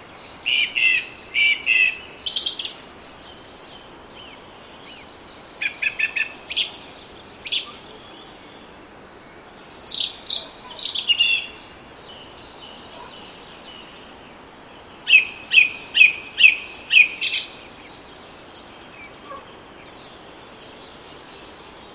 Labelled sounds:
Song Thrush (Turdus philomelos)
- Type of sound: song